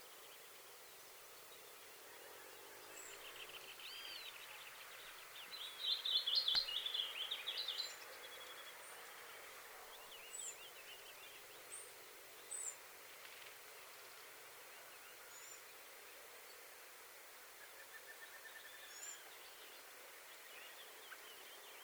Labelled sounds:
Masked Yellowthroat (Geothlypis aequinoctialis)
- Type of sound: song